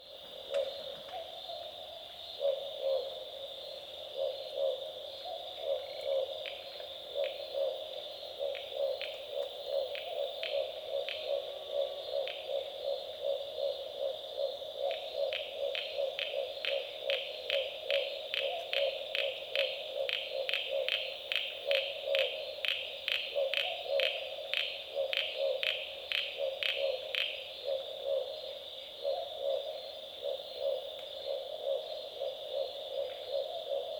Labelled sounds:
Australian Boobook (Ninox boobook)
- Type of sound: song
- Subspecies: boobook
- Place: Dharug National Park (near Gunderman), New South Wales, Australia
- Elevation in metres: 220
- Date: 2013-11-09 04:00
- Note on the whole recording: Accelerating song